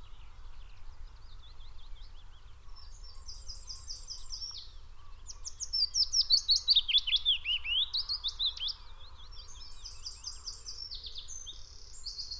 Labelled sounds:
Willow Warbler (Phylloscopus trochilus)
- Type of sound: song